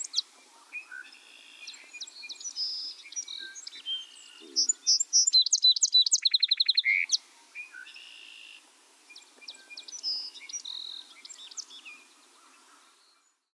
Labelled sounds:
Song Sparrow (Melospiza melodia)
- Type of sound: song